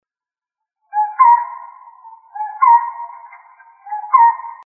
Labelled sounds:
Lineated Barbet (Psilopogon lineatus)
- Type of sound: song
- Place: Sungei Buloh Wetland Reserve, Singapore
- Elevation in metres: 10
- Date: 2017-12-30 00:00